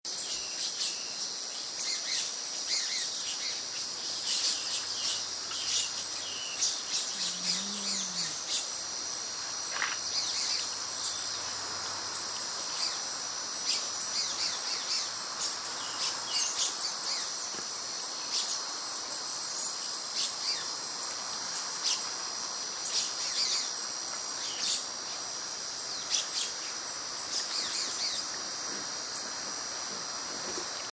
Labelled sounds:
Red-legged Honeycreeper (Cyanerpes cyaneus)
- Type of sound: call
- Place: Aracruz, Espirito Santo, Brazil
- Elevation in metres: 60
- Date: 2013-02-01 09:00